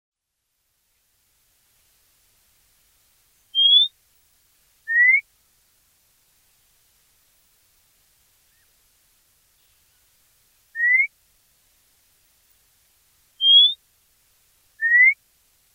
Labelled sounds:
White Monjita (Xolmis irupero)
- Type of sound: song
- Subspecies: irupero
- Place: Reserva El Bagual, Formosa, Argentina